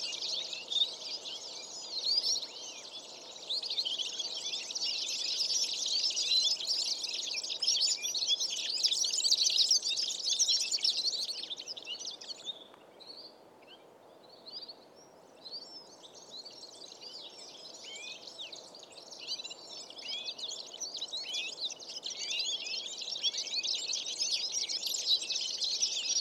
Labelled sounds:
Cape Canary (Serinus canicollis)
- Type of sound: song